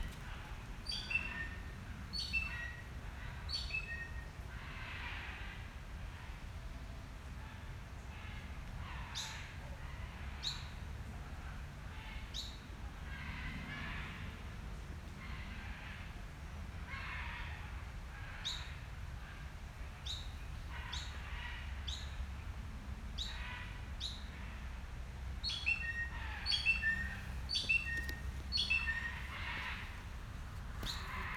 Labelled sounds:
Melodious Blackbird (Dives dives)
- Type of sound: call, song, alternate song
- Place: ZooMAT, Tuxtla Gutiérrez, Chiapas, Mexico
- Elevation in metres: 700
- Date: 2017-10-27 10:45